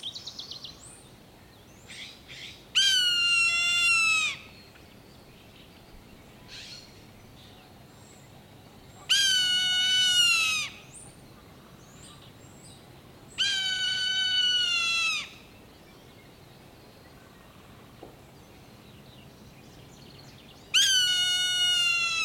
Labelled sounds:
Swainson's Hawk (Buteo swainsoni)
- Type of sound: call